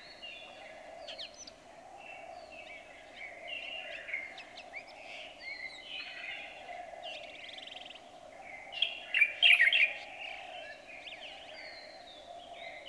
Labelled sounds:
Light-vented Bulbul (Pycnonotus sinensis)